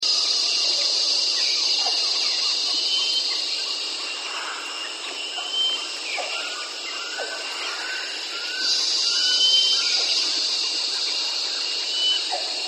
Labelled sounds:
Tawny-crowned Greenlet (Tunchiornis ochraceiceps)
- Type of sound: song
- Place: Trairão, Para, Brazil
- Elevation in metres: 110
- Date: 2012-07-23 07:00